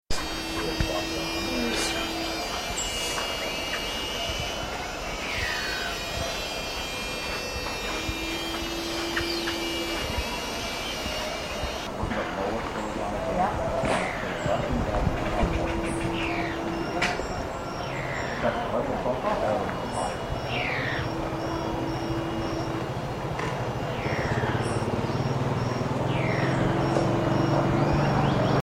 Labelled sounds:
Rufous-vented Ground Cuckoo (Neomorphus geoffroyi)
- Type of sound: call
- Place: La Mesa, Cocle Province, Panama
- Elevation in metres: 650
- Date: 2008-03-03 10:45
- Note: A very accomodating bird, but other enthusiastic birders present made recording difficult- the ground-cuckoo call is the soft, dove-like sound. This was the first time I've heard the call/song of this species